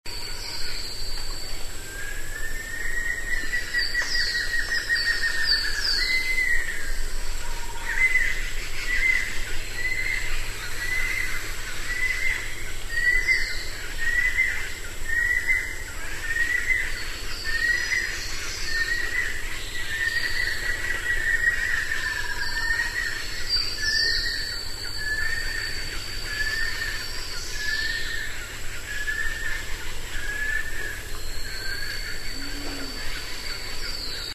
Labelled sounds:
Banded Kingfisher (Lacedo pulchella)
- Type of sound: song
- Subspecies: pulchella
- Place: Lintang, Bunguran, Natuna archipelago, Indonesia
- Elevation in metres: 40
- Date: 2001-07-09